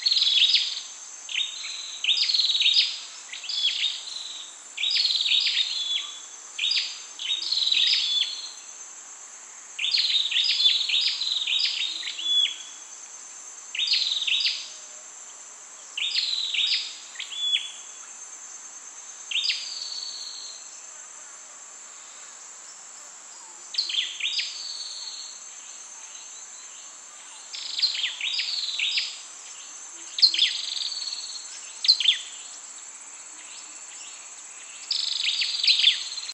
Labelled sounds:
Ashy Tailorbird (Orthotomus ruficeps)